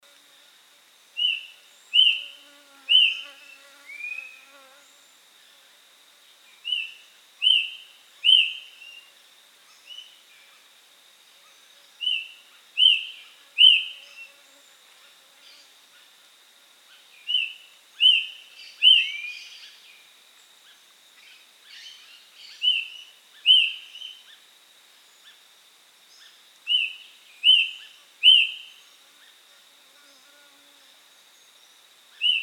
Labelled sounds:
Rusty-breasted Cuckoo (Cacomantis sepulcralis)
- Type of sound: song
- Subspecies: virescens
- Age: adult
- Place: Wolo, Kolaka Regency, South East Sulawesi, Indonesia
- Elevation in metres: 1900
- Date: 2018-09-18 08:00